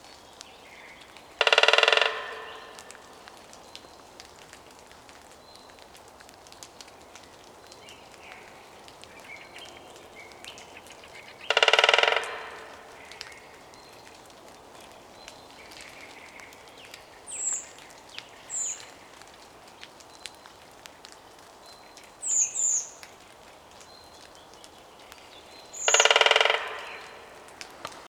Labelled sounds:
Great Spotted Woodpecker (Dendrocopos major)
- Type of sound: drumming
- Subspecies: major
- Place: Kemi, Kemi-Tornio sub-region, Lapland, Finland
- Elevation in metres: 0
- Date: 2022-05-11 17:00
- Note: drumming on metallic post